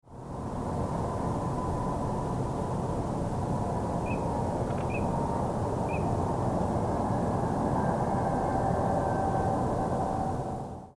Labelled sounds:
Eurasian Teal (Anas crecca)
- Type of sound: nocturnal flight call
- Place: Pihlajamäki, Helsinki, Uusimaa, Finland
- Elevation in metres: 40
- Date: 2020-04-22 01:11